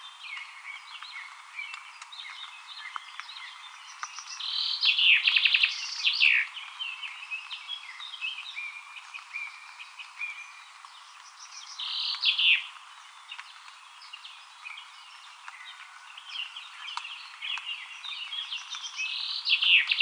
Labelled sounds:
Common Chaffinch (Fringilla coelebs)
- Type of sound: song